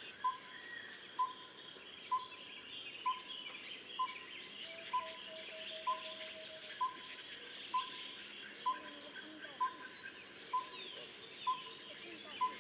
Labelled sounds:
Red-rumped Tinkerbird (Pogoniulus atroflavus)
- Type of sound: song